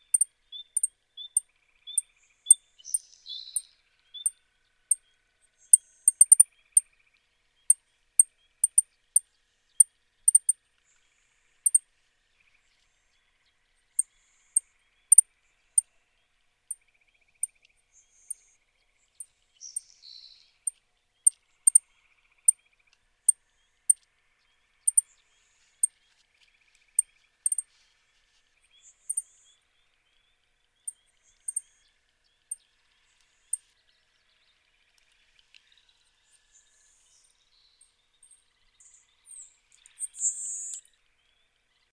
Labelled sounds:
LeConte's Sparrow (Ammospiza leconteii)
- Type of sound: call